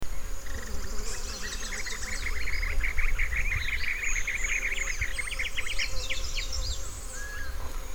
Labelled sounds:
Yellow Tyrannulet (Capsiempis flaveola)
- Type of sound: song
- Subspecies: flaveola
- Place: Forestal Belga (Cruce Caballero), San Pedro, Misiones, Argentina
- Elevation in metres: 420
- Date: 2019-10-19 10:00